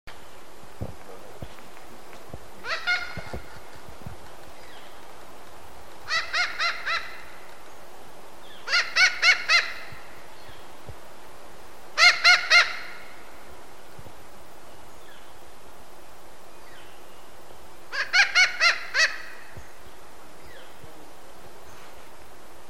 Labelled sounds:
Thick-billed Parrot (Rhynchopsitta pachyrhyncha)
- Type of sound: call
- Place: Sra. Madre Occidental near Madera, Chihuahua, Mexico
- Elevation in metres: 2400
- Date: 2006-07-17 9:00
- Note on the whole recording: awesome